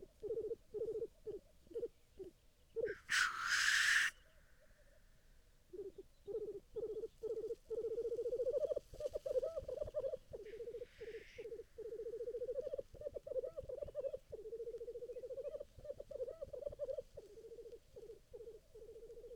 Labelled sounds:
Black Grouse (Lyrurus tetrix)